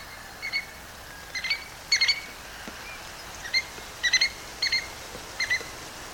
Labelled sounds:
Eurasian Stone-curlew (Burhinus oedicnemus)
- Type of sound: nocturnal flight call
- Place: Arrondissement de Chinon (near Savigné-sur-Lathan), Indre-et-Loire, Centre-Val de Loire, France
- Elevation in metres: 90
- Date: 2024-04-04 06:33